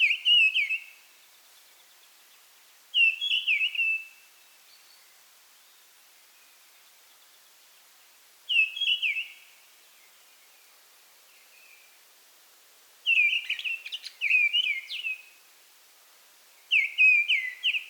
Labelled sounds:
Mistle Thrush (Turdus viscivorus)
- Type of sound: song